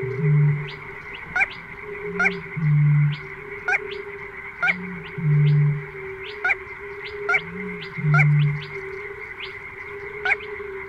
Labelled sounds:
Little Crake (Zapornia parva)
- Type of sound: call